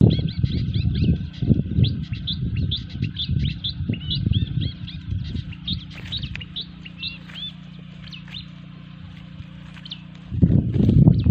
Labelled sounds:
Red-faced Cisticola (Cisticola erythrops)
- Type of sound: duet
- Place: Mandegee farm, oloitoktok, Kenya
- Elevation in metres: 1500
- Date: 2020-09-14 18:22